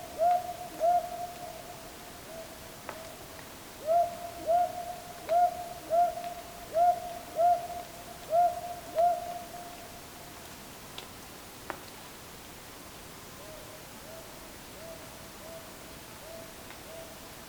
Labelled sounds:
Northern Boobook (Ninox japonica)
- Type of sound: song